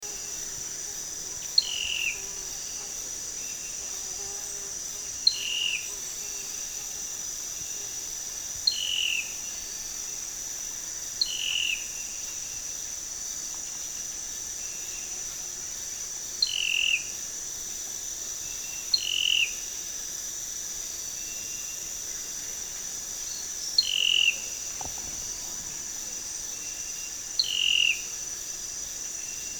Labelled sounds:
Dark-necked Tailorbird (Orthotomus atrogularis)
- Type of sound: song
- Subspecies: atrogularis
- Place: Pahang; Deerland, Malaysia
- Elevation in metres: 35
- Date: 2009-11-15 10:30
- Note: Not seen vocalising but probably same individual (or mate of) as XC96392. Recorded in small patch of dense roadside vegetation (including bamboo) in large clearing